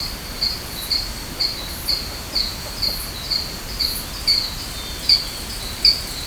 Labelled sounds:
Madagascar Blue Pigeon (Alectroenas madagascariensis)
- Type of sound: song
- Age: adult
- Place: Vohiparara Section, Ranomafana National Park, Madagascar
- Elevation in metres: 1100
- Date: 2021-01-13 09:50
- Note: Vocally a little-known species. This is the primary vocalization of the species; a very quiet grunting that is easily missed. I also heard a rising, growling call once from these birds, but unfortunately did not manage to record it. Recorded with an iPhone 6s